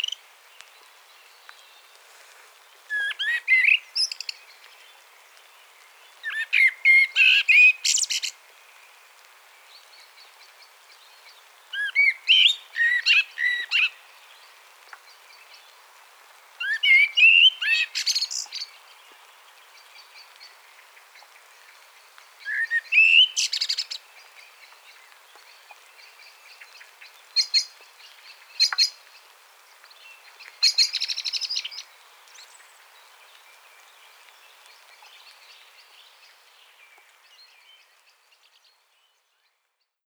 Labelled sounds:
Common Blackbird (Turdus merula)